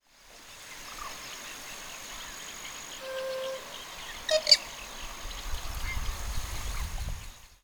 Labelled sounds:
Western Swamphen (Porphyrio porphyrio)
- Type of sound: call
- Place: Marjal dels Moros (Sagunt), Valencia, Comunidad Valenciana, Spain
- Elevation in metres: 0
- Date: 2020-06-11 11:02
- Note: Grabado en una zona inundada con isletas de carrizal y Tamarix